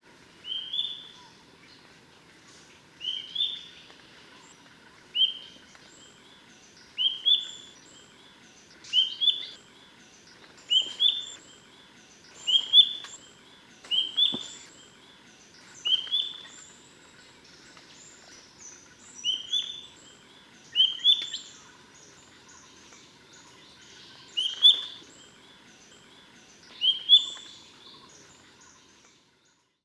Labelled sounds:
Square-tailed Drongo-Cuckoo (Surniculus lugubris)
- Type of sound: song
- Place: Cat Tien National Park, Cochinchina, Vietnam
- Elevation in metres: 70
- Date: 2013-01-02 07:31